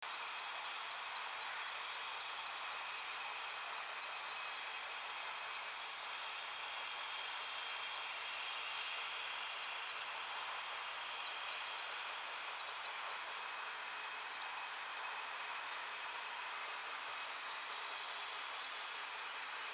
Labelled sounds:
Purple Sunbird (Cinnyris asiaticus)
- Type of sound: call
- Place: Muscat, Muscat Governorate, Oman
- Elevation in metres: 40
- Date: 2018-01-23 09:00